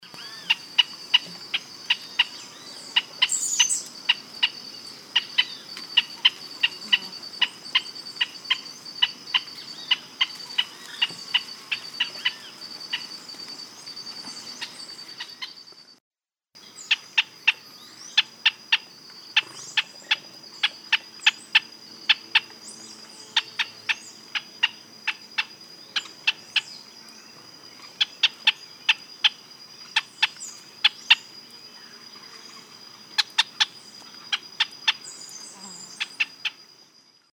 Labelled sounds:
Pinto's Spinetail (Synallaxis infuscata)
- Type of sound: song
- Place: Murici, Alagoas, Brazil
- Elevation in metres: 550
- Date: 2001-11-11 05:45
- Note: Just outside IBAMA reserve. Strip of forest on one side of road, pasture on the other. First part natural, second after playback